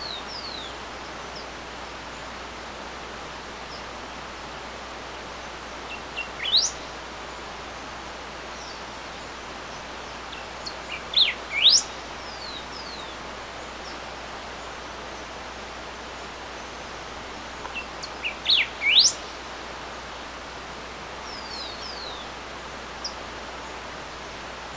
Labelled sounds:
Golden-billed Saltator (Saltator aurantiirostris)
- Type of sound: song